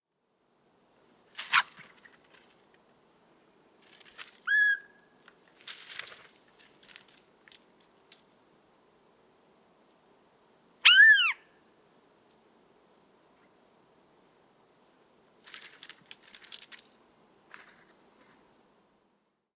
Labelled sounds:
Siberian Jay (Perisoreus infaustus)
- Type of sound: call, wing flutter
- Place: Överrödå, Umeå, Västerbottens län, Sweden
- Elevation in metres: 280
- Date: 2020-10-15 08:30